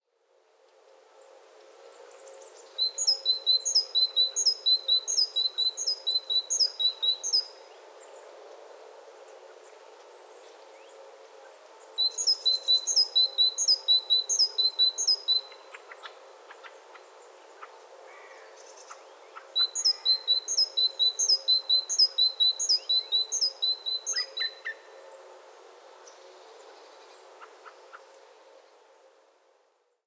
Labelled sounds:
Great Tit (Parus major)
- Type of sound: song
- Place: Baden-Württemberg (near Eberdingen), Stuttgart, Baden-Württemberg, Germany
- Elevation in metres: 340
- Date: 2017-01-15 09:00